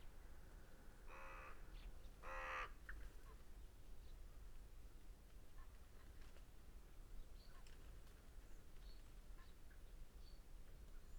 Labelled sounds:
Carrion Crow (Corvus corone)
- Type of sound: call, flight call
- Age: adult
- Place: Ryedale District, (near West Lutton), North Yorkshire, England, United Kingdom
- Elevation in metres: 100
- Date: 2020-12-28 09:17
- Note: Crow call ... dpa 4060s in parabolic to MixPre3 ... not edited ... background noise